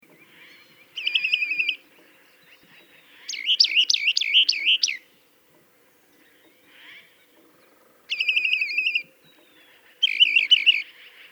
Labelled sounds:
Rock Wren (Salpinctes obsoletus)
- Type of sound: song
- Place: Leesville Road, Colusa County, California, United States
- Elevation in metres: 160
- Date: 2018-02-08 07:56
- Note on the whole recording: all one individual, gap where I edited out car passing close